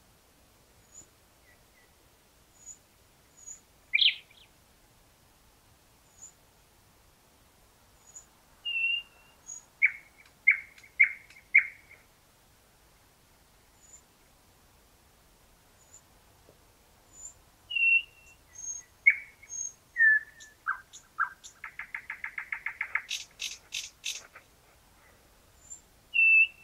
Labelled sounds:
Thrush Nightingale (Luscinia luscinia)
- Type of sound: song